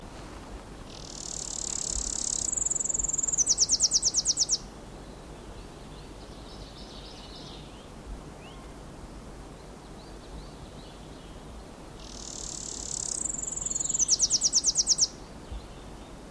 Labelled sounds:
Sichuan Leaf Warbler (Phylloscopus forresti)
- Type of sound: song
- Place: Jiuzhaigou, China
- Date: 1999-05-25
- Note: Previously published on AVoCet as AV5414. Certainty: less than 100%. ID determined by: has a very strong broad bright coronal stripe [Ed.: needs verification given taxonomic and ID issues surrounding this group; actually very closely matches P. pulcher XC 19951]. GPS: xeno-canto. Habitat: This bird is calling in the understorey of rather fairly open tall primeval spruce forest